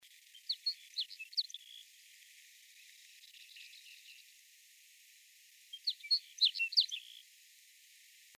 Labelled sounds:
Bell's Sparrow (Artemisiospiza belli)
- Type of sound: song
- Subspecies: canescens
- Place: Hunter Mountain, Death Valley National Park, Inyo County, United States
- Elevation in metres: 1800
- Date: 1998-05-11 06:00